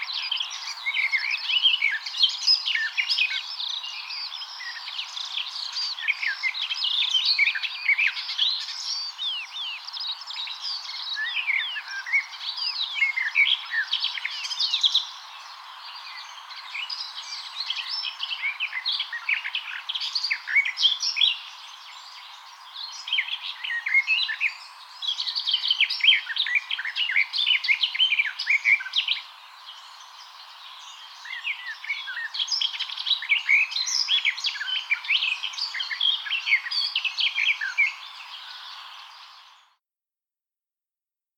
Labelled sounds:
Garden Warbler (Sylvia borin)
- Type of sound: song